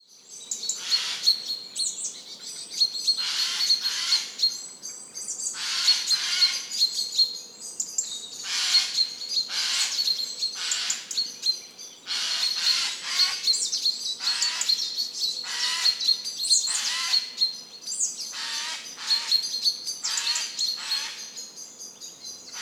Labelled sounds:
Eurasian Jay (Garrulus glandarius)
- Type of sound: alarm call
- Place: Bois des Fanges, Saint-Louis-et-Parahou, Aude, Occitanie, France
- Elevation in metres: 950
- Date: 2020-06-28 08:05
- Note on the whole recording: Stereo recording. Mics and recorder left unattended for 22 hours